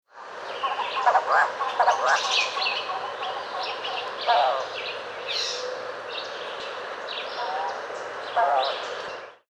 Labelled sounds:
Turquoise-browed Motmot (Eumomota superciliosa)
- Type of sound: song
- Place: Guacimo road north of Tarcoles river, Puntarenas, Costa Rica
- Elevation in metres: 10
- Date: 2010-03-24 07:30